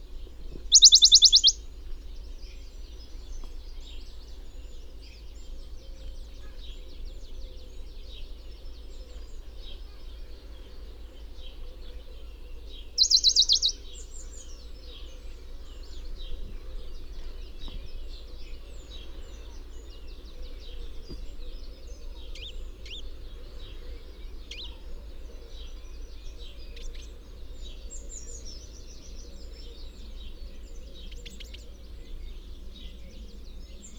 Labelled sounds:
Western Bonelli's Warbler (Phylloscopus bonelli)